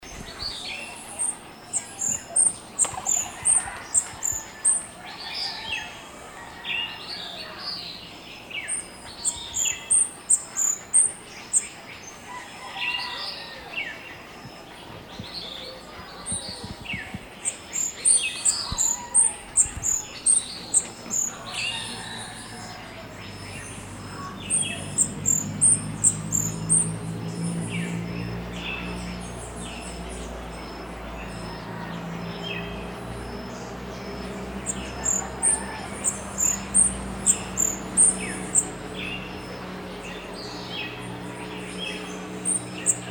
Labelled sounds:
Puerto Rican Spindalis (Spindalis portoricensis)
- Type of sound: song
- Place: Hacienda Juanita's, W of Maricao, Puerto Rico
- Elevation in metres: 500
- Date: 2009-04-01 6:50
- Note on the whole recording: Natural song from an unseen male from high in a tree at edge of lodge yard. This species normally sings from a stationary perch high in the center of a tall tree, opening its bill widely while singing; difficult to see